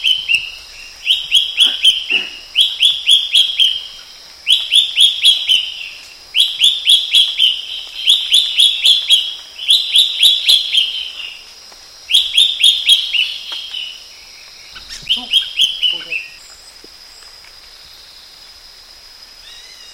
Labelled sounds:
Philippine Hawk-Cuckoo (Hierococcyx pectoralis)
- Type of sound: song